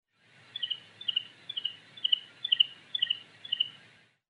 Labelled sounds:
Stierling's Wren-Warbler (Calamonastes stierlingi)
- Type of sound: song
- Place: near Choma, Zambia
- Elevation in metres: 1000
- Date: 2009-03-10